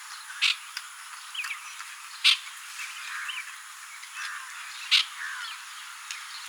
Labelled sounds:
Oriental Reed Warbler (Acrocephalus orientalis)
- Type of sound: call, subsong
- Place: Jodakilaan road and pond, walk along main road, at lake corner, South Andaman, India
- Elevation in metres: 4
- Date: 2022-03-13 06:11